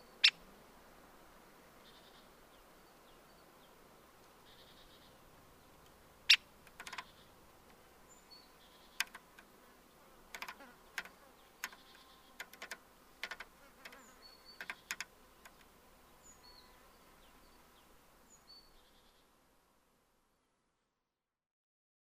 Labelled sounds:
White-winged Woodpecker (Dendrocopos leucopterus)
- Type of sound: call